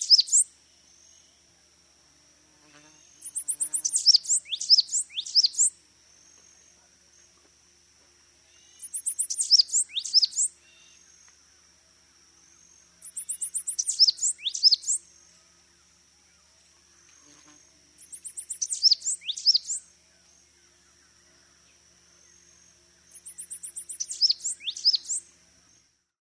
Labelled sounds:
Bananaquit (Coereba flaveola)